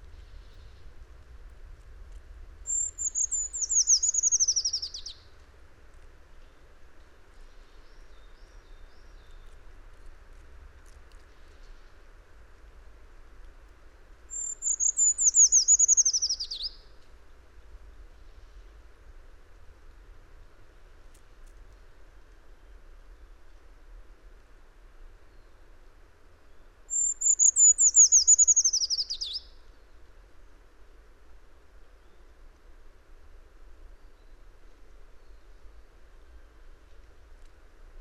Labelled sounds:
Eurasian Treecreeper (Certhia familiaris)